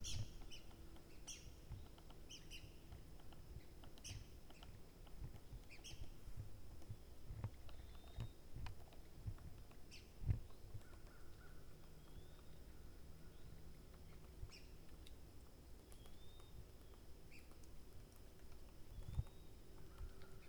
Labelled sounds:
Red-cockaded Woodpecker (Leuconotopicus borealis)
- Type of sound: call, drumming
- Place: Bainbridge, Decatur County, Georgia, United States
- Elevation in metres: 20
- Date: 2020-10-06 08:30
- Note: Two birds calling back and forth, both were high up in the pines.A third was drumming